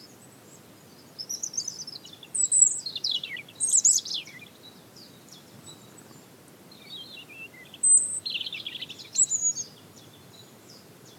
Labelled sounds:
European Robin (Erithacus rubecula)